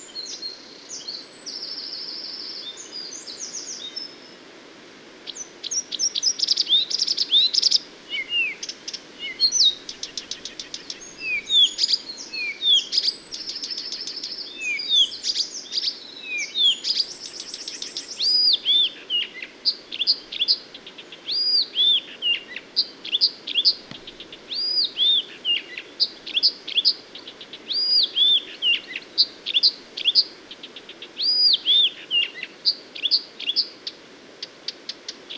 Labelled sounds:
Blyth's Reed Warbler (Acrocephalus dumetorum)
- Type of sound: song